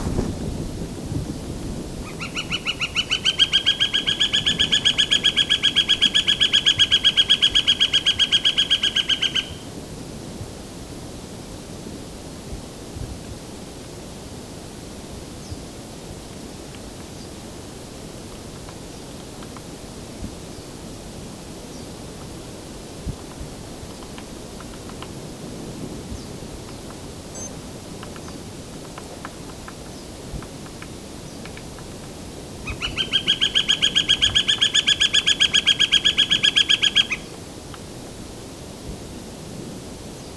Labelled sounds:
Gilded Flicker (Colaptes chrysoides)
- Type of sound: song
- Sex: male
- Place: Catalina State Park (birding trail), Pima Co., AZ, United States
- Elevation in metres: 850
- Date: 2021-02-18 08:30